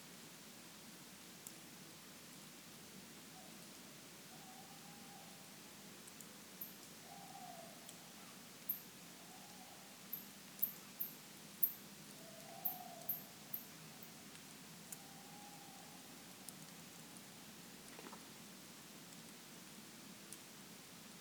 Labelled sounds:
Tawny Owl (Strix aluco)
- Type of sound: song